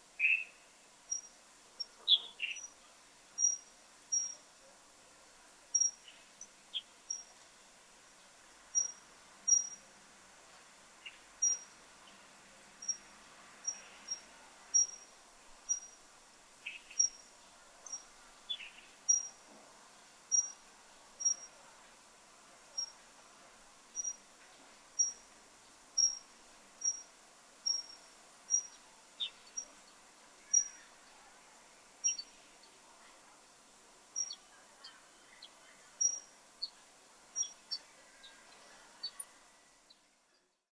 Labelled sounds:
Pale-legged Leaf Warbler (Phylloscopus tenellipes)
- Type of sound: call